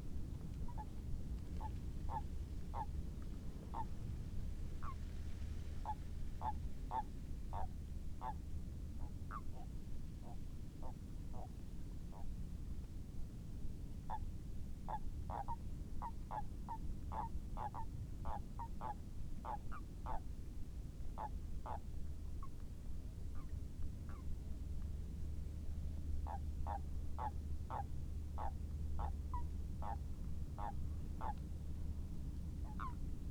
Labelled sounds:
Common Toad (Bufo bufo)
- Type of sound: advertisement call